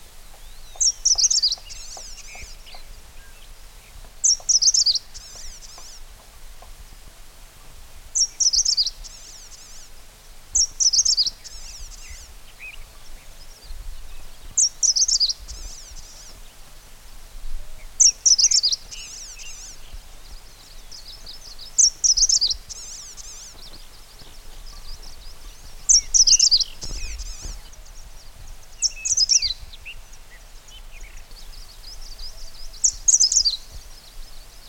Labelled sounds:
Grey-sided Bush Warbler (Cettia brunnifrons)
- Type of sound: song
- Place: Singalila Forest, Darjeeling, West Bengal, India
- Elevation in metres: 3500
- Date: 1989-05-21 06:00
- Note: One close to ground, on open slope with rhododendron bushes, near top of ridge